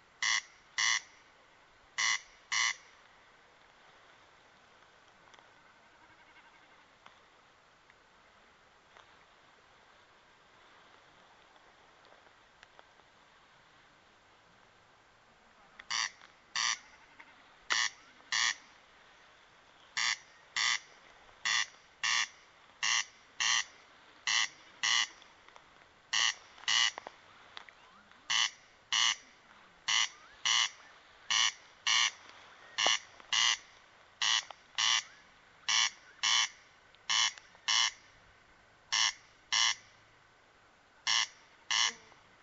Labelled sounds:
Corn Crake (Crex crex)
- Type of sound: song